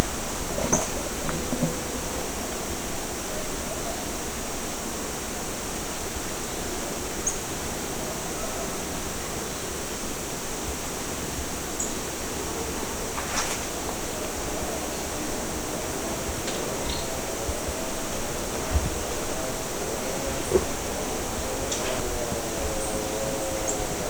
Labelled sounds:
Fiery-throated Fruiteater (Pipreola chlorolepidota)
- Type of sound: call
- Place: Quebrada Mishquiyacu, Moyobamba, San Martin, Peru
- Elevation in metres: 1100
- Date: 2022-11-12 06:30